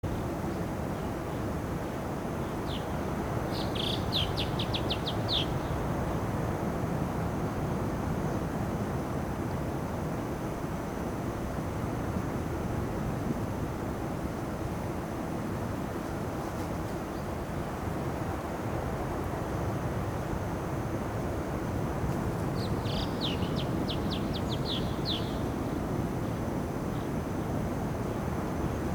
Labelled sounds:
Grey-breasted Martin (Progne chalybea)
- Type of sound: flight call
- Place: Provincia de Guanacaste, Costa Rica
- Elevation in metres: 140
- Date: 2017-01-22 07:00